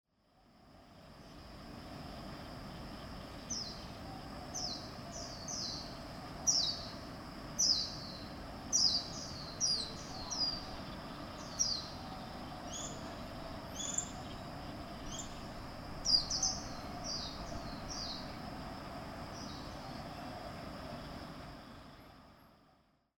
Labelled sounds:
Swinhoe's White-eye (Zosterops simplex)
- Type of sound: call, duet, flight call
- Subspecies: simplex
- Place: Tianlin Community, Shanghai, China
- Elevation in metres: 10
- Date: 2022-08-15 07:13